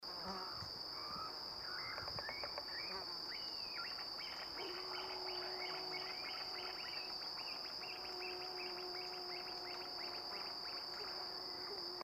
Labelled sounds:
Buff-bellied Puffbird (Notharchus swainsoni)
- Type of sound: song
- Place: Bolles-kue, RN Bosque Mbaracayú, Canindeyú, Paraguay
- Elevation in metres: 200
- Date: 1996-06-18 06:30
- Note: Duo, canto pareja en condiciones naturales, en altura del bosque alto